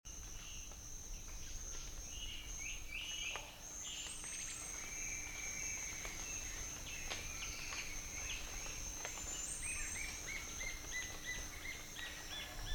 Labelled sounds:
White-flanked Antwren (Myrmotherula axillaris)
- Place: PNN Chiribiquete, cunaré- Amú, Colombia
- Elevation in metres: 350
- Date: 2001-01-02